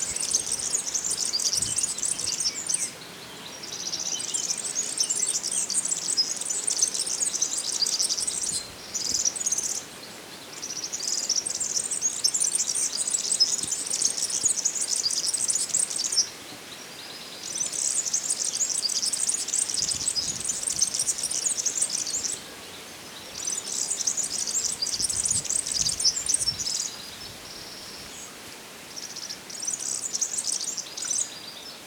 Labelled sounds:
European Serin (Serinus serinus)
- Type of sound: song